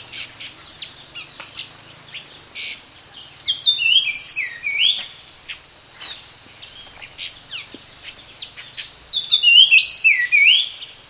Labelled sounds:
Mountain Fulvetta (Alcippe peracensis)